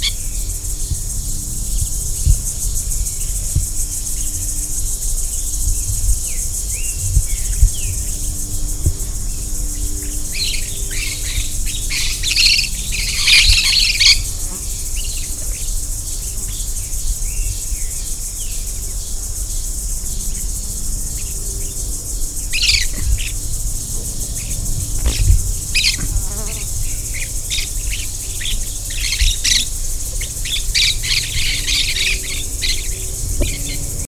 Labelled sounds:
Maroon-bellied Parakeet (Pyrrhura frontalis)